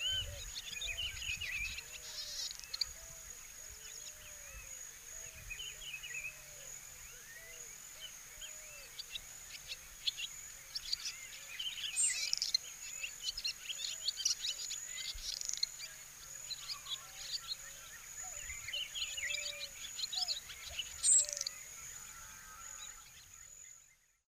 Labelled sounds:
Barn Swallow (Hirundo rustica)